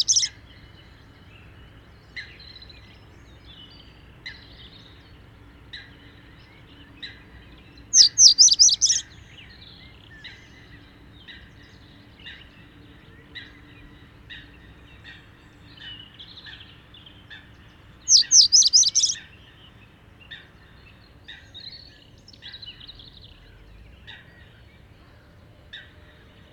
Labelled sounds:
Common Reed Bunting (Emberiza schoeniclus)
- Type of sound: song